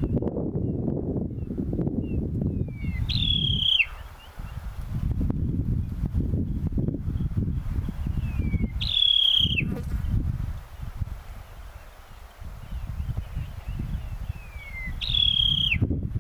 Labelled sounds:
African Rock Pipit (Anthus crenatus)
- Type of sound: song